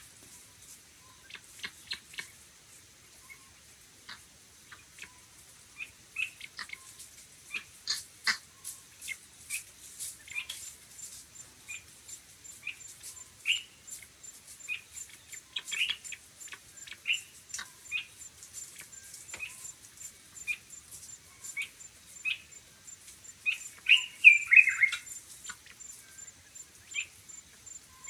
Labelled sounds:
Crested Guineafowl (Guttera pucherani)
- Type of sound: call